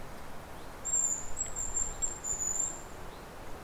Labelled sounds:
Hazel Grouse (Tetrastes bonasia)
- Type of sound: song
- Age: adult
- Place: Rogojel, Sacuieu, Cluj County, Romania
- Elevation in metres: 1200
- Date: 2015-08-25 11:17
- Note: No modification. Two Hazel Grouse were flushed from along the road. Responding to playback, one flew back and started to sing. Mixed forest with deciduous and coniferous trees